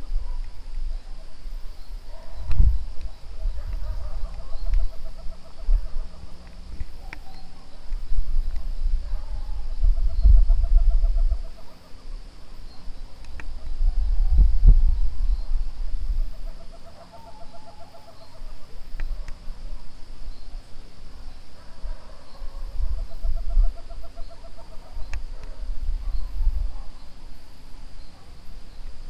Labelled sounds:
Koepcke's Screech Owl (Megascops koepckeae)
- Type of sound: song